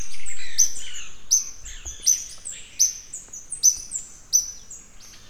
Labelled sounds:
Spotted Tody-Flycatcher (Todirostrum maculatum)
- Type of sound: call
- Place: Isla Riberalta, Beni, BO, Bolivia
- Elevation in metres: 150
- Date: 2005-11-14 07:15
- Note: track T438. Habitat: A few mid-stature trees in tall Cecropia woodland. Weather: Clear, humid. Perch height: 5m. Distance to observer: 12m. Id-ed by: Voice+Sight. Sex of main vocalizer: ?. Number vocalizing: 1